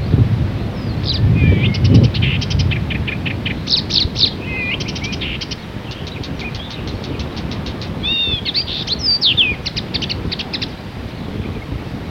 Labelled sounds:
Blyth's Reed Warbler (Acrocephalus dumetorum)
- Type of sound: song